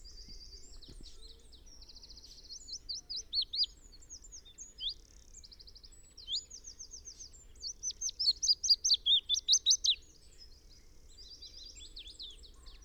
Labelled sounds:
Willow Warbler (Phylloscopus trochilus)
- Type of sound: call, song
- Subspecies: trochilus
- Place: Ryedale District, (near West Lutton), North Yorkshire, England, United Kingdom
- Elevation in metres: 100
- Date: 2020-04-11 07:11